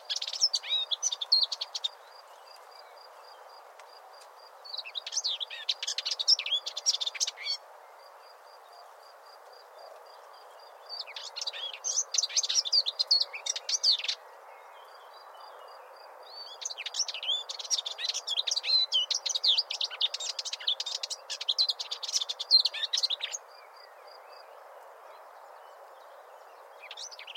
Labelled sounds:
Subalpine Warbler (Sylvia cantillans)
- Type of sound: song